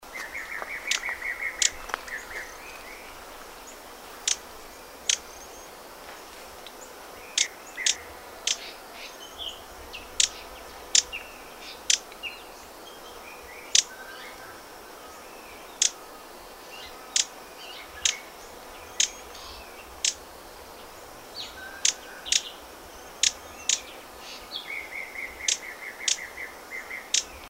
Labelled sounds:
Hume's Bush Warbler (Horornis brunnescens)
- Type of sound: call
- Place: Narphung, Trashigang, Bhutan
- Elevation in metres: 2100
- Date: 2012-11-21 09:30
- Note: A single bird seen here in thick bushes sloping down hill from a dirt track below the road